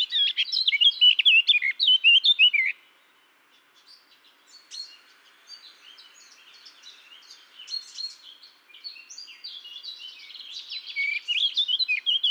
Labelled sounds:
Eurasian Blackcap (Sylvia atricapilla)